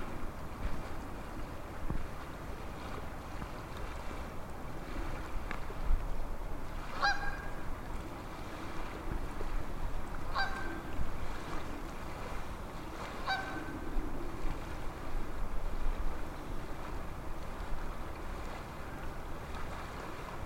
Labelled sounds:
Canada Goose (Branta canadensis)